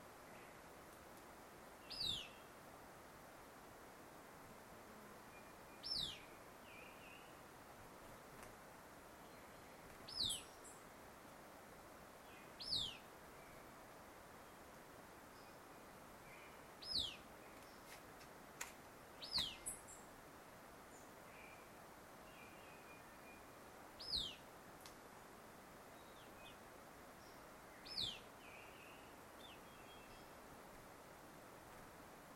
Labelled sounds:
Mountain Elaenia (Elaenia frantzii)
- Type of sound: call
- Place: Parque Nacional La Tigra, Francisco Morazan, Honduras
- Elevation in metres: 2050
- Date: 2010-09-09